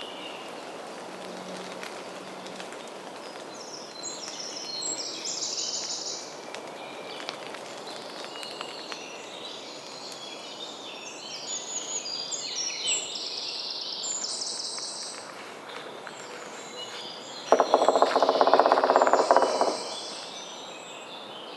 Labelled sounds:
Black Woodpecker (Dryocopus martius)
- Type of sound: drumming